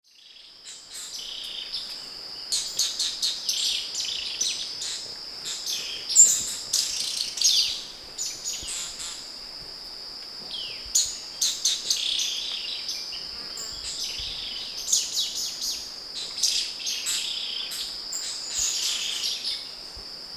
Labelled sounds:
Golden-headed Manakin (Ceratopipra erythrocephala)
- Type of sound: lekking birds
- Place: Mont Itoupé, French Guiana
- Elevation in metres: 450
- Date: 2010-10-07